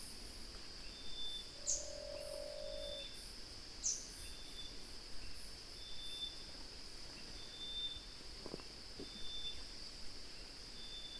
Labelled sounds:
Black-faced Rufous Warbler (Bathmocercus rufus)
- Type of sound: song
- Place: Kinkiizi (near Buhoma), Wilaya ya Kanungu, Mkoa wa Magharibi, Uganda
- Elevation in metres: 1500
- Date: 2005-11-02 12:00